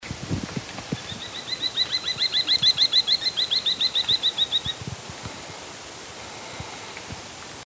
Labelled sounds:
Bar-bellied Woodpecker (Veniliornis nigriceps)
- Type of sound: call
- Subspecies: equifasciatus
- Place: Pichincha: Loma Yanayacu Polylepis forest, Volcán Pichincha, Ecuador
- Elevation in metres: 3750
- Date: 1993-05-15 18:10